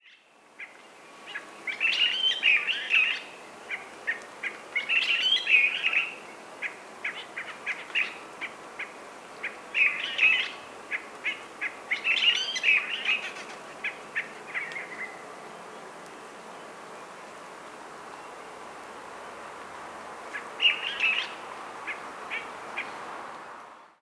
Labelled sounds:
Reunion Bulbul (Hypsipetes borbonicus)
- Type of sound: song
- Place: Roche Merveilleuse, Cilaos, Reunion Island, France
- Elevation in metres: 1400
- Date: 2017-09-28 13:45